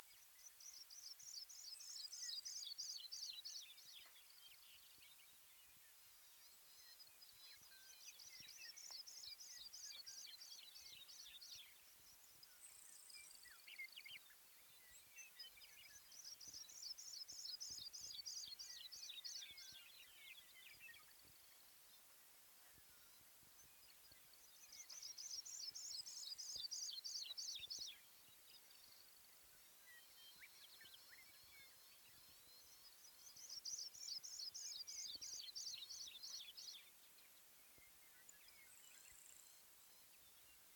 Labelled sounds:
Sprague's Pipit (Anthus spragueii)
- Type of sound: song
- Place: South Golden Valley (near Golva), Golden Valley County, North Dakota, United States
- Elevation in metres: 900
- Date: 2020-06-23 06:30